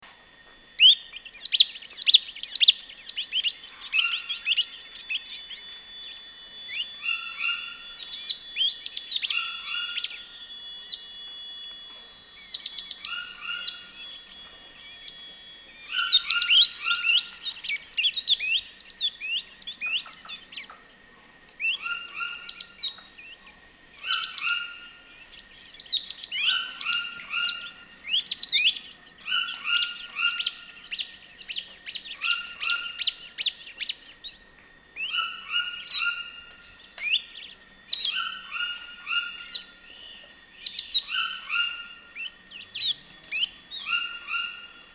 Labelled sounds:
Red-billed Pied Tanager (Lamprospiza melanoleuca)
- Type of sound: song
- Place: KM 632.5 track, Riberalta-Guayaramerin Road, Beni, Bolivia
- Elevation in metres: 170
- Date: 2013-08-31 09:35
- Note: natural vocalization; song from a pair of birds moving with a large canopy flock in tall, selectively logged primary forest